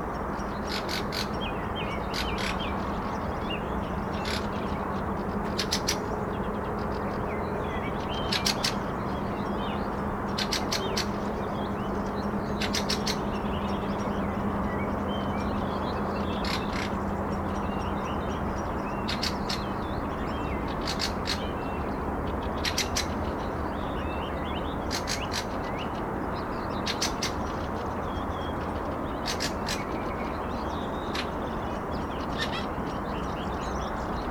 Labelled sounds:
Fieldfare (Turdus pilaris)